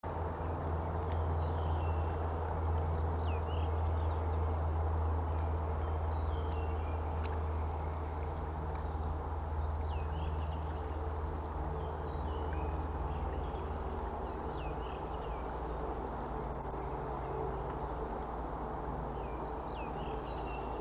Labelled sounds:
Grey Wagtail (Motacilla cinerea)
- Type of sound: call, song
- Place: Surgutsky District, Khanty-Mansiyskiy avtonomnyy okrug, Russian Federation
- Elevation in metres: 40
- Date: 2018-05-28 17:00